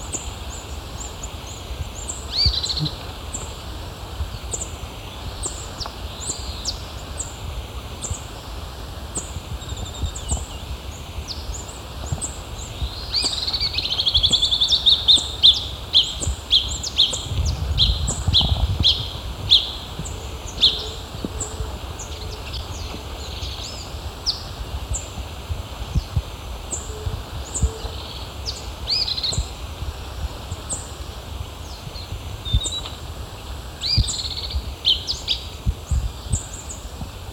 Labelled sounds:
White-ringed Flycatcher (Conopias albovittatus)
- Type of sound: call, song
- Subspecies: albovittatus
- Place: Esmeraldas: Humedal de Yalare, Ecuador
- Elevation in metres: 35
- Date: 1999-11-06